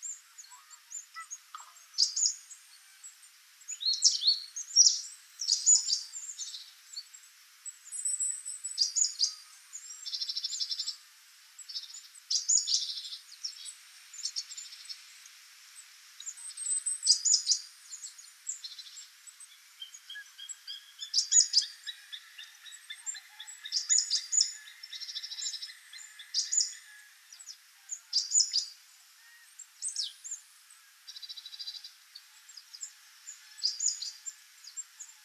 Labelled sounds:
Willow Tit (Poecile montanus)